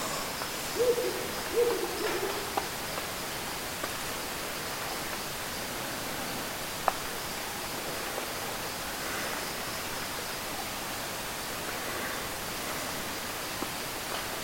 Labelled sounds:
African Wood Owl (Strix woodfordii)
- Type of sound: call
- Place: Dibililo camp, Mafwemiro forest, Mpwapwa, Dodoma Region, Tanzania
- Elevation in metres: 1972
- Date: 2019-06-05 05:41